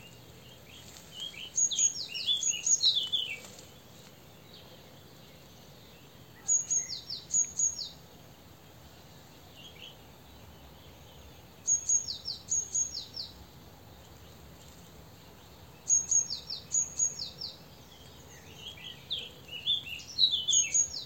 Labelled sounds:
Great Tit (Parus major)
- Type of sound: song
- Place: Cuenca Alta del Manzanares (near Miraflores de la Sierra), Madrid, Community of Madrid, Spain
- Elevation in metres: 1000
- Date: 2020-05-20 8:38